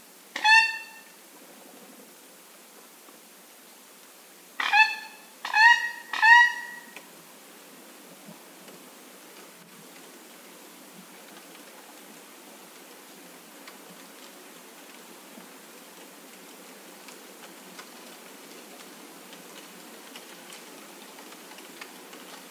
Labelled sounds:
Plate-billed Mountain Toucan (Andigena laminirostris)